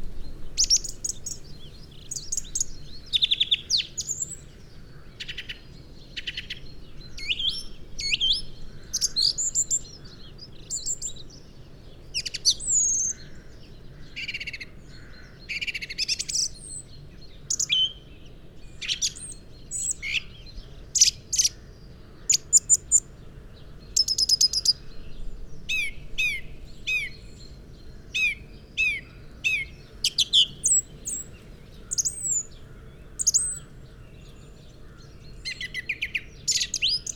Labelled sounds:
Song Thrush (Turdus philomelos)
- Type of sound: song